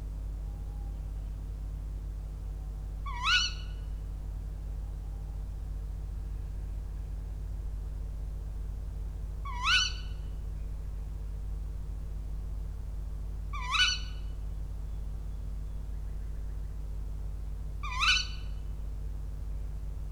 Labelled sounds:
Tawny Owl (Strix aluco)
- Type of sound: flight call